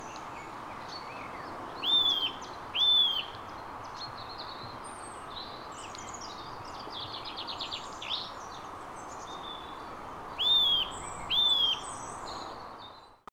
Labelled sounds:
Eurasian Nuthatch (Sitta europaea)
- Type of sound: song
- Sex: male
- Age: adult
- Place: Arrondissement de Poitiers (near Poitiers), Vienne, Nouvelle-Aquitaine, France
- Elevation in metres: 100
- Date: 2021-03-12 12:00
- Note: during nest building by female